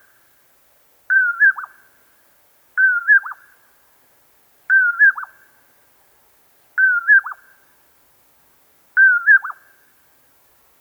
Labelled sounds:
Common Poorwill (Phalaenoptilus nuttallii)
- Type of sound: song